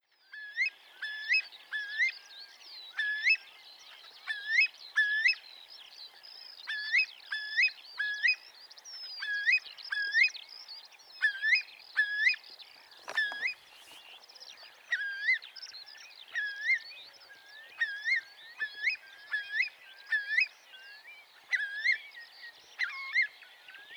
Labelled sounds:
Eurasian Curlew (Numenius arquata)
- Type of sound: alarm call
- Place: Haeska, Haapsalu City, Lääne maakond, Estonia
- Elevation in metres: 0
- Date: 2021-06-03 06:30